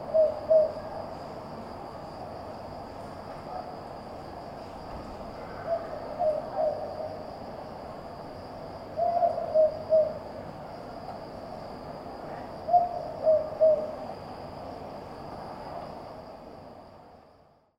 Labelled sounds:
Spotted Dove (Spilopelia chinensis)
- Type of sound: song